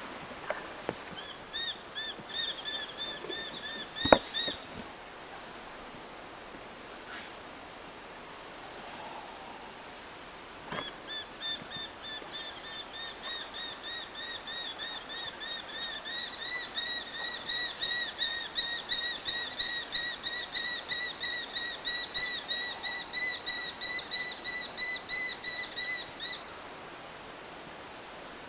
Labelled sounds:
Bat Falcon (Falco rufigularis)
- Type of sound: call